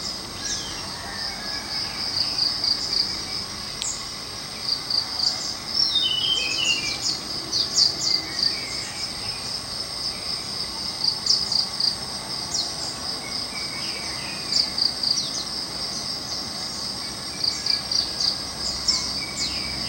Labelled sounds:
Mangrove Blue Flycatcher (Cyornis rufigastra)
- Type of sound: song